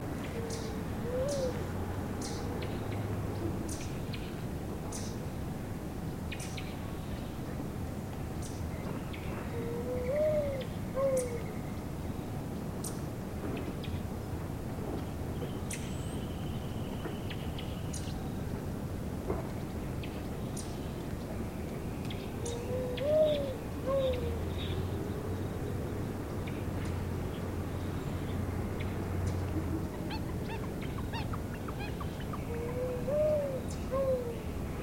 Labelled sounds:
Mourning Dove (Zenaida macroura)
- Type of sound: song
- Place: Rubio Canyon, Altadena, San Gabriel Mountains, Los Angeles County, California, United States
- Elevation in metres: 550
- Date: 2017-02-02 08:50
- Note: Recorded in a deep canyon at the bottom in an area of mixed chaparral, dry rocky slopes, and canyon live oak, California bay, and bigleaf maple. Edits: trimmed. Equipment: Sony PCM-M10 and a Sennheiser ME67 A small rodent is also audible: either a chipmunk or a squirrel